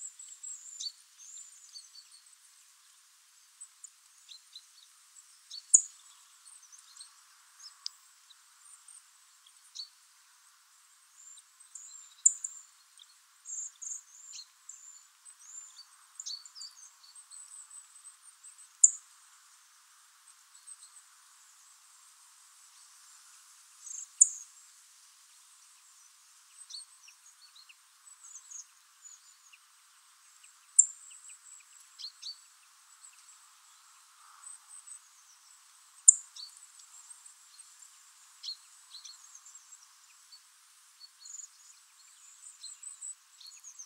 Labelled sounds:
Song Thrush (Turdus philomelos)
- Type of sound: call